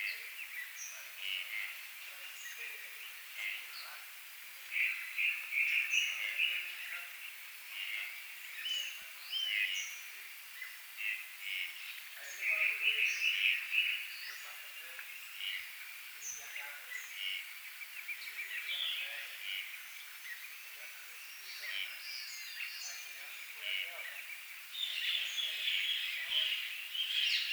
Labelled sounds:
Green-billed Toucan (Ramphastos dicolorus)
- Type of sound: song